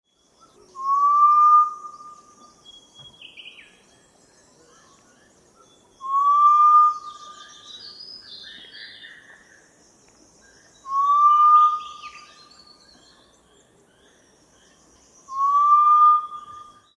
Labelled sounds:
Tibetan Partridge (Perdix hodgsoniae)
- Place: Jigme Dorji National Park, Tashitang, Bhutan
- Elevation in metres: 1600
- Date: 2021-08-17 20:30